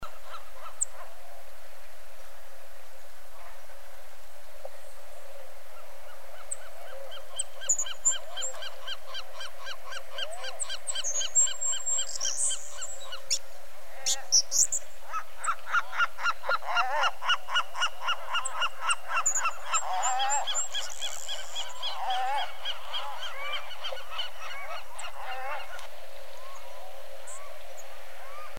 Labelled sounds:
Western Gull (Larus occidentalis)
- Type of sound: call
- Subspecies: wymani
- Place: Adolfo López Mateos, Comondú Municipality, Baja California Sur, Mexico
- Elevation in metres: 0
- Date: 2007-03-18 07:30